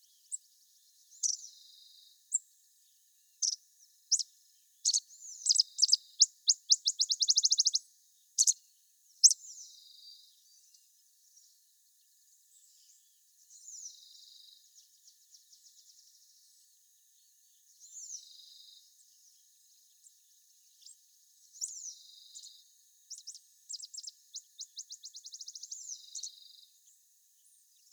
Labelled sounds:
Botteri's Sparrow (Peucaea botterii)
- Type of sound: song
- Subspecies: botterii
- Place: San Pablo Etla, San Pablo Etla, Oaxaca, Mexico
- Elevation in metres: 1600
- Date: 2023-05-05 07:45